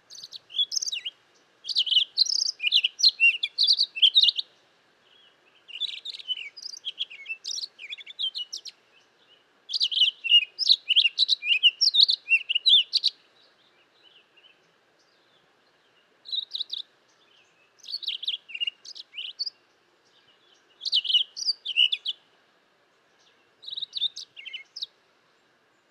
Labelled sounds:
Townsend's Solitaire (Myadestes townsendi)